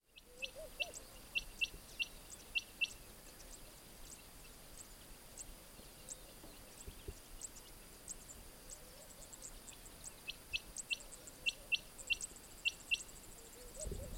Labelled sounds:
Harlequin Quail (Coturnix delegorguei)
- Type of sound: song
- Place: Kruger Park, Ehlanzeni, Mpumalanga, South Africa
- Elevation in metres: 260
- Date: 2017-04-02 08:00
- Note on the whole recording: Many birds calling from dense grasslands along this road (S90); total 4 seen on the road during journey (but not the one recorded here). Also Zitting Cisticola